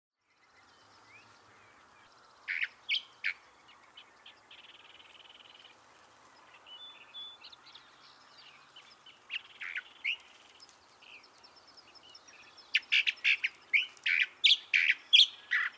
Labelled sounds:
California Thrasher (Toxostoma redivivum)
- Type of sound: song
- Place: plateau road south of Monument Road, San Diego, San Diego County, California, United States
- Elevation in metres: 80
- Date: 2015-04-06 07:18
- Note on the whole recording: singing from hillside